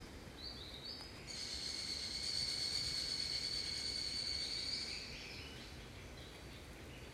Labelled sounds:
Rufous-bellied Woodpecker (Dendrocopos hyperythrus)
- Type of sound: call
- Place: Laifengshan National Forest Park, Tengchong, Yunnan, China
- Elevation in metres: 1800
- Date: 2022-05-22 13:14